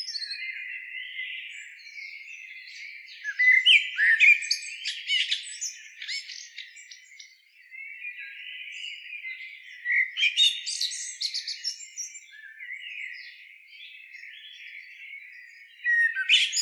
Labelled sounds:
Common Blackbird (Turdus merula)
- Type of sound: song